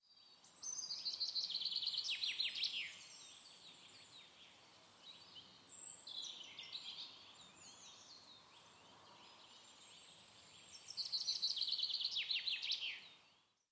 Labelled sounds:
Common Chaffinch (Fringilla coelebs)
- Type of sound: song
- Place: Plan-d'Aups-Sainte-Baume, Var, Provence-Alpes-Côte d'Azur, France
- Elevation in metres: 700
- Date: 2015-04-18 09:00